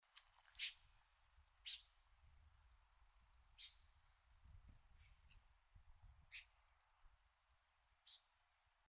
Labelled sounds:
Pin-tailed Snipe (Gallinago stenura)
- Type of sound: flight call
- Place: Haiwan Forest Park, Fengxian, Shanghai, China
- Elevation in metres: 0
- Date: 2020-04-25 13:34